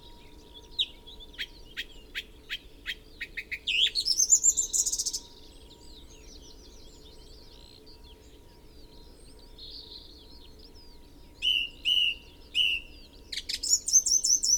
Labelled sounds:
Song Thrush (Turdus philomelos)
- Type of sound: song